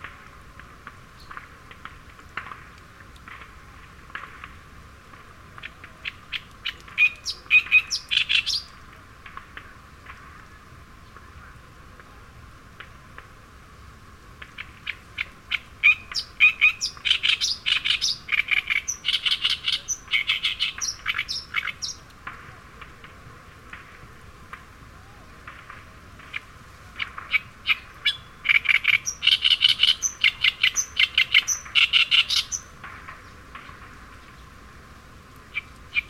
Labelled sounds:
Oriental Reed Warbler (Acrocephalus orientalis)
- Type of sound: song